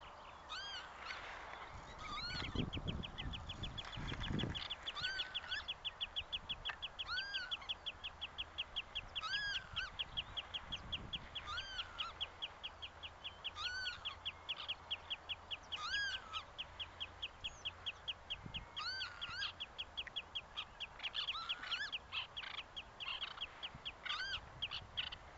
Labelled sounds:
Common Redshank (Tringa totanus)
- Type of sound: alarm call
- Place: Cheboksarskiy rayon, Chuvashia, Russian Federation
- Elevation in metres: 80
- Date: 2013-05-22 11:30